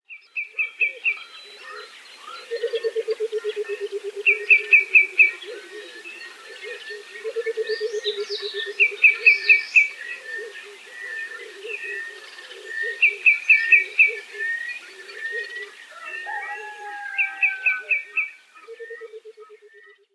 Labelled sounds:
Ashy Tit (Melaniparus cinerascens)
- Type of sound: Fowl, call
- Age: adult
- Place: Ditsobotla Local Municipality (near Dupperspos), Southern DC, North West, South Africa
- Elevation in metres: 1400
- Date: 2021-10-23 05:30
- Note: Calling from scattered thorn trees. Wind noise reduced